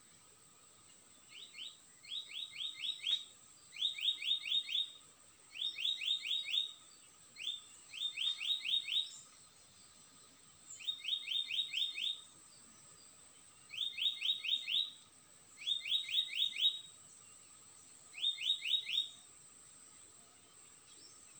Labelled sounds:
Black-naped Monarch (Hypothymis azurea)
- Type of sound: call
- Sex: male
- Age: adult
- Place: My House, Ranvi, Ratnagiri, Maharashtra, India
- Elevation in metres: 130
- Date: 2022-08-04 17:00
- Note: A pair wandering within denser bushes in jungle near my place